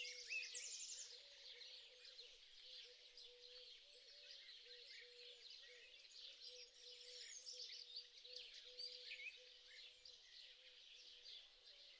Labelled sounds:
Common Blackbird (Turdus merula)